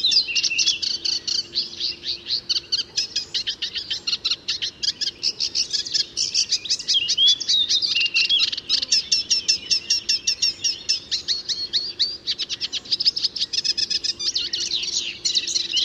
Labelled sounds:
Eurasian Reed Warbler (Acrocephalus scirpaceus)
- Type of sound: song